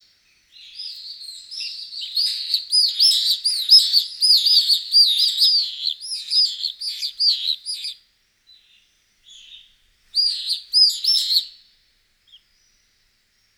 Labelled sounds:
Pallid Swift (Apus pallidus)
- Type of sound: duet
- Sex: female, male
- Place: Sevilla, Spain
- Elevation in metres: 10
- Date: 2018-07-02 21:00
- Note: Birds calling from their nests